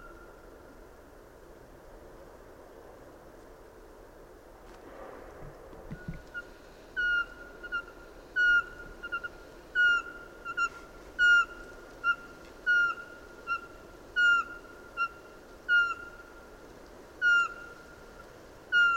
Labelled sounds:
Eurasian Pygmy Owl (Glaucidium passerinum)
- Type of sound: song